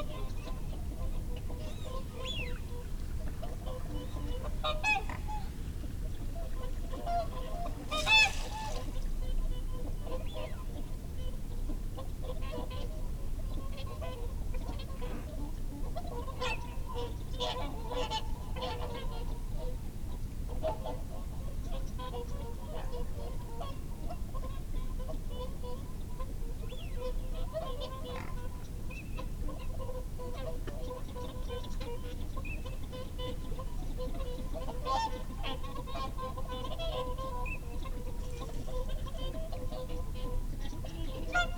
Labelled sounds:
Whooper Swan (Cygnus cygnus)